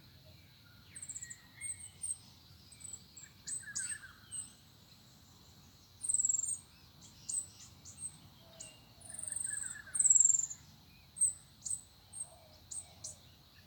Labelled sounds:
Superb Fairywren (Malurus cyaneus)
- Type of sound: call